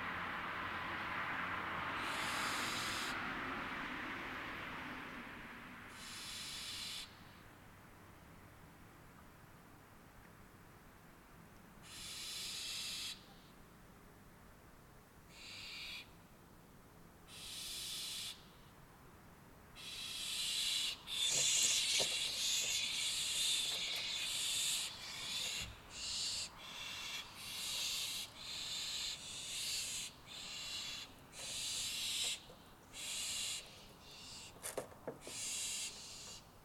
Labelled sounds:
Western Barn Owl (Tyto alba)